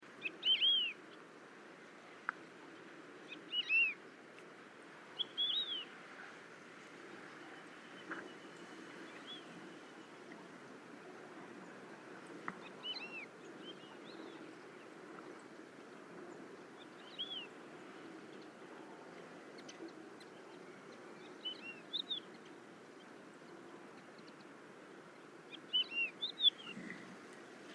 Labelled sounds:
Thekla's Lark (Galerida theklae)
- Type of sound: call
- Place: Spain Serra de Rubió, Anoia, Catalunya, Spain
- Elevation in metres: 700
- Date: 2011-05-06 7:38